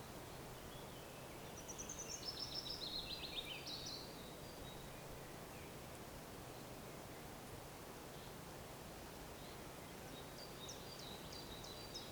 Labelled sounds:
Willow Warbler (Phylloscopus trochilus)
- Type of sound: song